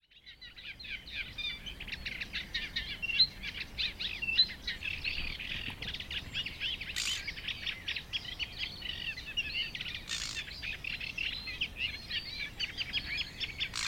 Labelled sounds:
Sedge Warbler (Acrocephalus schoenobaenus)
- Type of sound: song
- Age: adult
- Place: Mid Ulster, Northern Ireland, United Kingdom
- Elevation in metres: 10
- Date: 2022-05-21 03:00
- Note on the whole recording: Sedge Warblers are loud, versatile, energetic - and good mimics. Maybe I should add the word 'manic' to that description of a Sedge Warbler in full song? At times it is possible to wonder if all the sound is from just one small warbler, or is a different species singing and overlapping in the cacophony? Certainly, the occasional high, sweet notes seem to be made by another species. In fact, all the vocals are coming from one tiny diva. This recording was made at 0300HRS in a reed-bed. The main species in the vicinity were Reed Warblers. Right from the start, you can hear their repetitive, lurching 'left left, right right' throbbing chorus. At 0:03 and 0:04 there is a single sweet note, similar to that of a Willow Warbler or Chiffchaff. However, this is probably a 'sample' of Willow Warbler/Chiffchaff - you can hear the same note interspersed again at 1:24 and 1:27. At 0:05 you can hear wing-beats as the Sedge Warbler perches close to the recorder. It utters a short series of call notes (a reedy, reverberating 'trrrr') at 0:07, 0:10 and 0:13. From about 0:27 it starts to 'limber up' and, after about 30 seconds of vocal 'stretching', the full song - its first of the night or day - is underway by about 1:05. To my ears, there's a certain similarity in tempo to a typist trying to type quickly - a stressed typist. Longer passages are interspersed with a one-note pause, such as at 0:33 and 0:36. The pauses suggest a tap - as though the bird-typist has hit the return key on a typewriter. As ever, the singer throws in random sweet or high-pitched notes to make a varied tapestry of sound - such as at 1:03 (over the next five seconds)